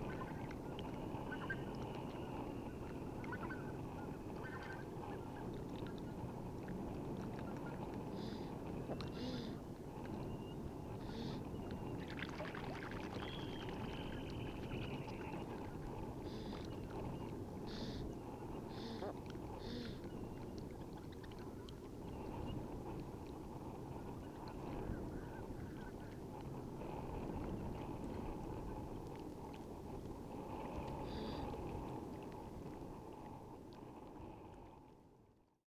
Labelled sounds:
King Eider (Somateria spectabilis)